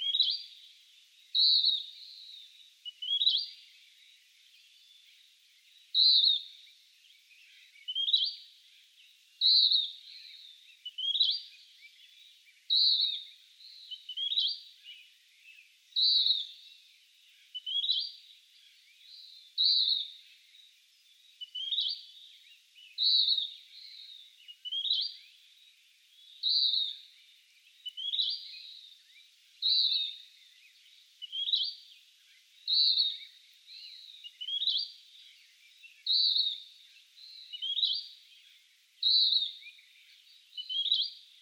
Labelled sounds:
Western Wood Pewee (Contopus sordidulus)
- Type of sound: dawn song